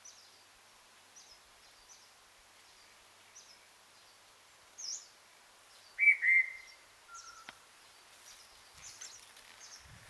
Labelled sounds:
Streak-breasted Scimitar Babbler (Pomatorhinus ruficollis)
- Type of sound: call